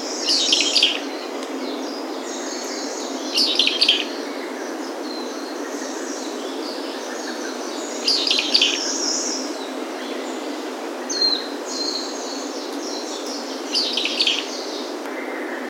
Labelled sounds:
Brown-eared Bulbul (Hypsipetes amaurotis)
- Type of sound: song